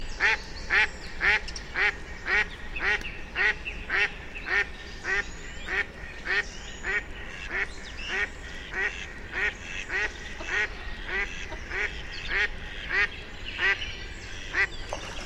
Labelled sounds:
Mallard (Anas platyrhynchos)
- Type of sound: call
- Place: Valle du gesvres entre pont de forges et Pont de la Verriere, La Chapelle-sur-Erdre, Loire-Atlantique, Pays de la Loire, France
- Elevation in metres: 10
- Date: 2016-01-10 09:30